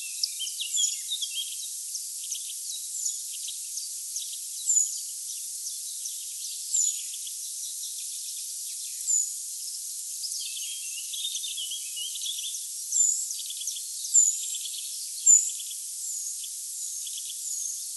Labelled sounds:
Eurasian Treecreeper (Certhia familiaris)
- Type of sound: call